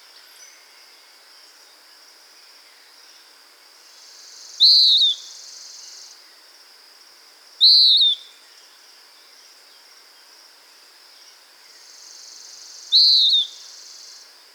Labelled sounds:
Western Wood Pewee (Contopus sordidulus)
- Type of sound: song